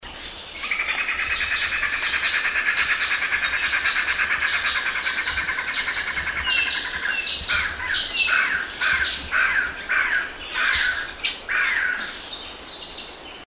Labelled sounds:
Bernier's Vanga (Oriolia bernieri)
- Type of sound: call
- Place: Chez Arol, Masoala NP, Madagascar
- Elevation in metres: 200
- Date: 2013-12-06 09:00